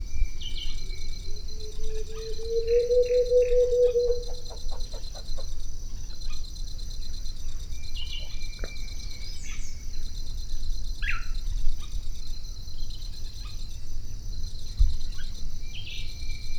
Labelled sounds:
Variegated Antpitta (Grallaria varia)
- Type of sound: song
- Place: São Bernardo do Campo, São Bernardo do Campo, São Paulo, Brazil
- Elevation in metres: 750
- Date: 2018-11-06 08:00